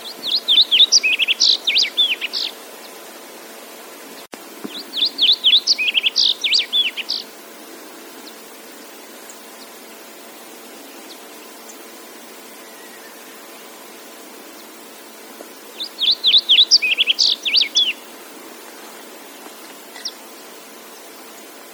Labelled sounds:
Southern Yellowthroat (Geothlypis velata)
- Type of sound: song